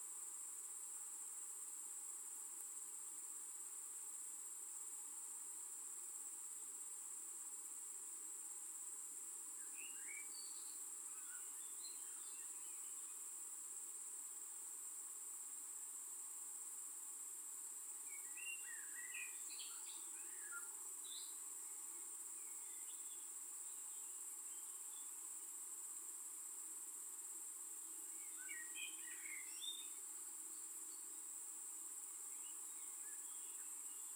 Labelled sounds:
Common Blackbird (Turdus merula)
- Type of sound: song